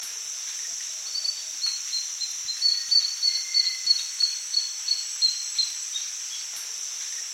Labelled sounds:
Pied Puffbird (Notharchus tectus)
- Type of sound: song
- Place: Roura, Crique Saint-Georges, French Guiana
- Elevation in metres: 10
- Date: 2019-02-03 13:00